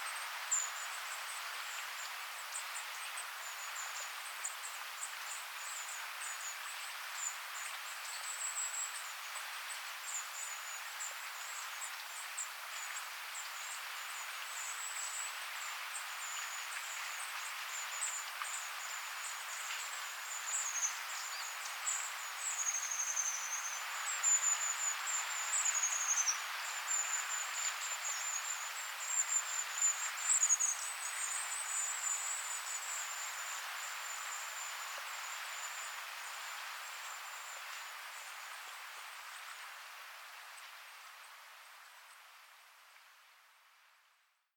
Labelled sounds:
Long-tailed Tit (Aegithalos caudatus)